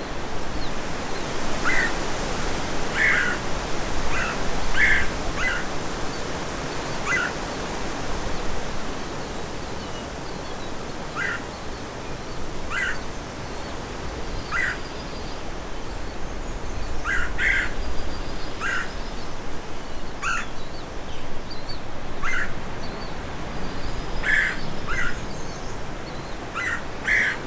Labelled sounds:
Red-headed Woodpecker (Melanerpes erythrocephalus)
- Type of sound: call